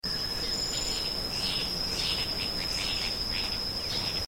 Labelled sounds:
Black-tailed Tityra (Tityra cayana)
- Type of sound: call
- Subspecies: braziliensis
- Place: Paragominas, PA, Brazil, Bacia 274
- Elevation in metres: 274
- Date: 2010-10-20 06:28